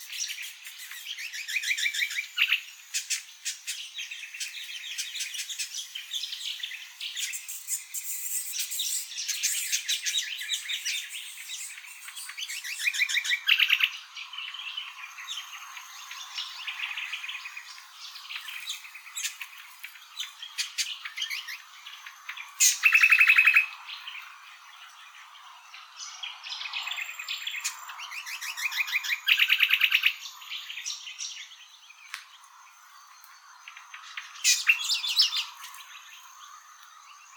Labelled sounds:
Brown Honeyeater (Lichmera indistincta)
- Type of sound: song